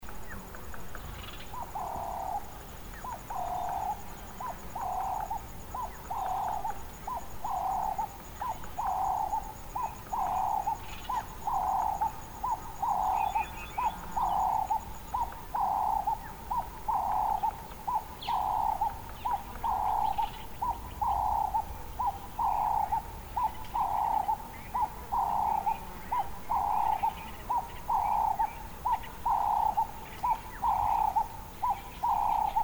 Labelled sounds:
Ring-necked Dove (Streptopelia capicola)
- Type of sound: call
- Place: Mahove Tent Camp, Gonarezhou National Park, Zimbabwe
- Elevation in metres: 170
- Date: 2016-06-28 06:30